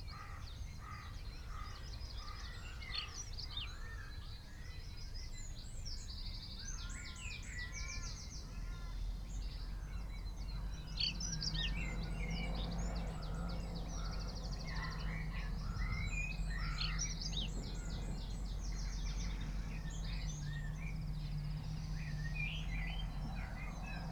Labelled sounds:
Dunnock (Prunella modularis)
- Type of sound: song